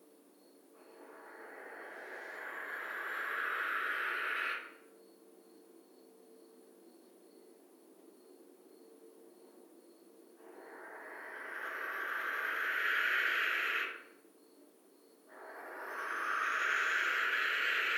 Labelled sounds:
Western Barn Owl (Tyto alba)
- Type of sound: call